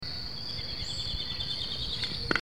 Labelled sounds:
Rufous Gnateater (Conopophaga lineata)
- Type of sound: song
- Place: Paraje María Soledad, Dpto Gral Belgrano, Misiones, Argentina
- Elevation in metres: 320
- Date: 2006-10-18 06:00